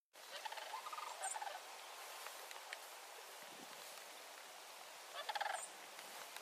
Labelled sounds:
Sandhill Crane (Antigone canadensis)
- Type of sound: call
- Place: Black Swamp, PA, United States
- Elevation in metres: 400
- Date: 2014-10-18 19:00